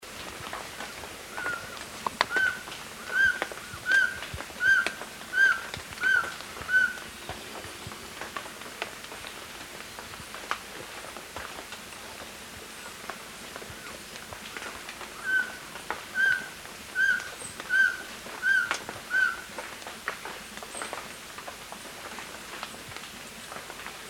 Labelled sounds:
Masked Trogon (Trogon personatus)
- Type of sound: song
- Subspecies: assimilis
- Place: Pichincha: Jane Lyon's land SE Mindo, Ecuador
- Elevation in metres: 2040
- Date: 2004-10-31 07:00